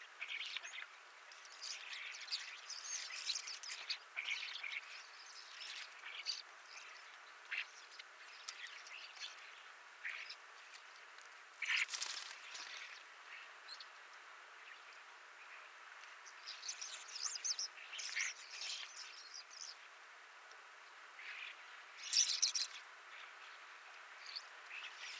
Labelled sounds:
Common Starling (Sturnus vulgaris)